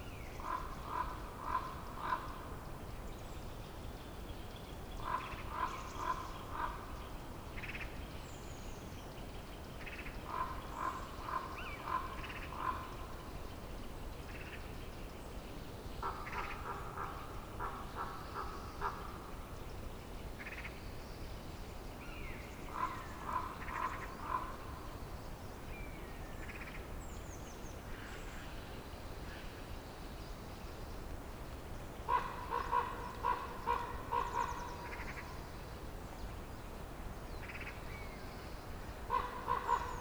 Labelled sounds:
Northern Raven (Corvus corax)
- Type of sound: call